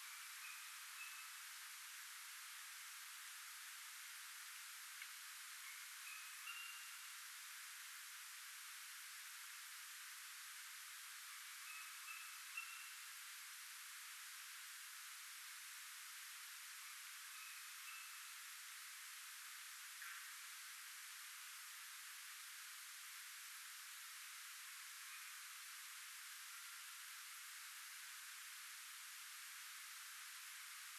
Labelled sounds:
Northern Goshawk (Accipiter gentilis)
- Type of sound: call